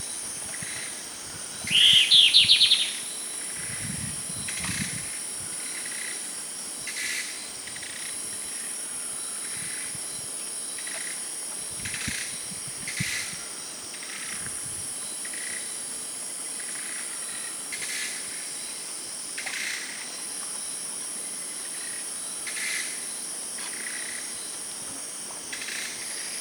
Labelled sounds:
Yellow-crowned Elaenia (Myiopagis flavivertex)
- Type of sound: call, song
- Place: Sani Lodge, Sucumbíos, Ecuador
- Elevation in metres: 240
- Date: 2019-05-08 15:30